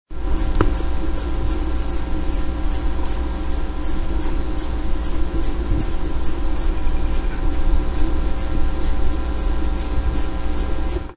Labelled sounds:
Grey-eared Brushfinch (Atlapetes melanolaemus)
- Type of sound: call
- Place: Abra Marancunca, Puno, Peru
- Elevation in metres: 2070
- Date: 2011-05-28 16:05